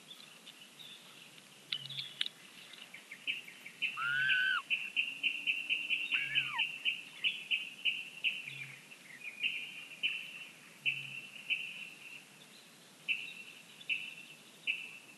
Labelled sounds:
Water Rail (Rallus aquaticus)
- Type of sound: song